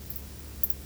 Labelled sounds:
Leisler's Noctule (Nyctalus leisleri)
- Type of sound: social call
- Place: De Kathedraal van het Munnichsbos (near Sint Odiliënberg), Roerdalen, Limburg, Netherlands
- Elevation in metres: 50
- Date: 2023-07-03 02:53
- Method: emerging from roost
- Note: Social calls from animals swarming around roost